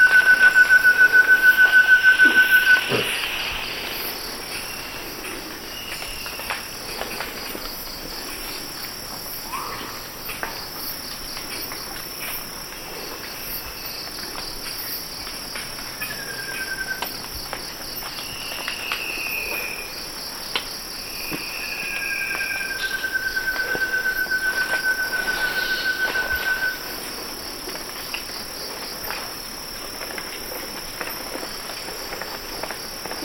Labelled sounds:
Shining Flycatcher (Myiagra alecto)
- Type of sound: call